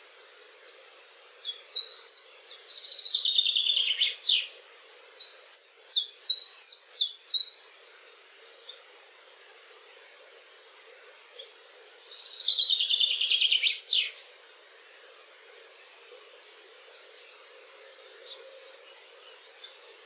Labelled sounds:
Common Chaffinch (Fringilla coelebs)